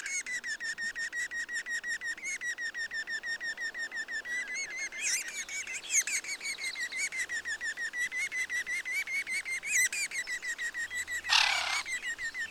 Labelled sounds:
Williamson's Sapsucker (Sphyrapicus thyroideus)